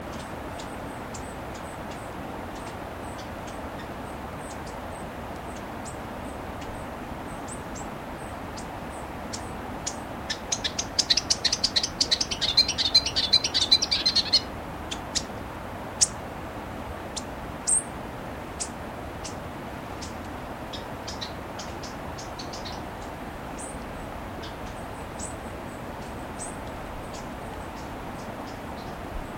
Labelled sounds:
Scarlet-bellied Mountain Tanager (Anisognathus igniventris)
- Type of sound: song
- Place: PNN Chingaza, Sector monteredonde, Colombia
- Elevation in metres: 2800
- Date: 2005-06-19 17:10
- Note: Bandada. first some calls, then song